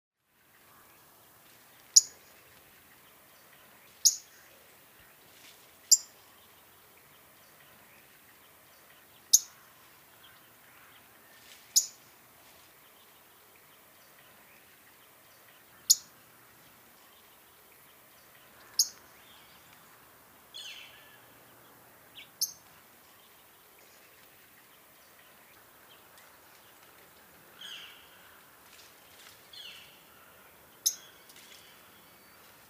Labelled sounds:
Pyrrhuloxia (Cardinalis sinuatus)
- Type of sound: call
- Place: Percha Dam, Caballo Lake State Park, Sierra Co., New Mexico, United States
- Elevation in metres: 1300
- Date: 2016-12-24 10:22